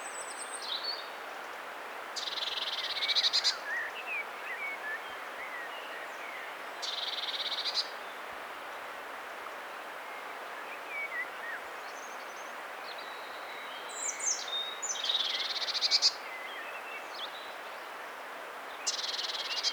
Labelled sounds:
Eurasian Blue Tit (Cyanistes caeruleus)
- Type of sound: alarm call